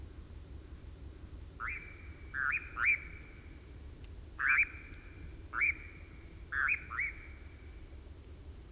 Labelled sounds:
European Nightjar (Caprimulgus europaeus)
- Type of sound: call
- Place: Kurmenes pagasts, Latvia
- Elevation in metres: 50
- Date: 2006-05-08 22:35